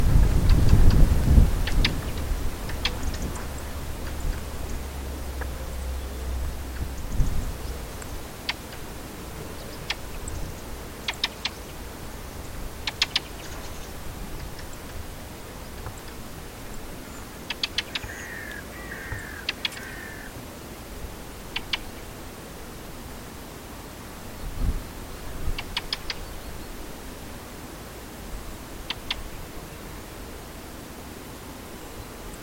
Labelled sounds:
Ring Ouzel (Turdus torquatus)
- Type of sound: call
- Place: Oost-Vlieland, Vlieland, Friesland, Netherlands
- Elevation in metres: 0
- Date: 2015-10-06 10:00